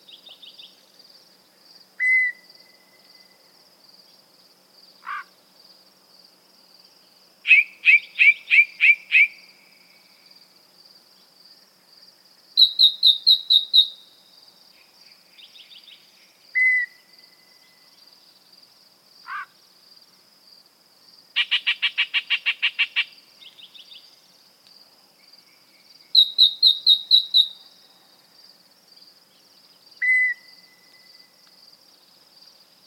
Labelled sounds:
Yellow-breasted Chat (Icteria virens)
- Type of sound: song